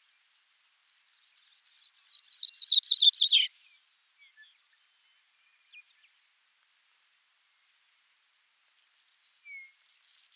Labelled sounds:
Sprague's Pipit (Anthus spragueii)
- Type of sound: flight song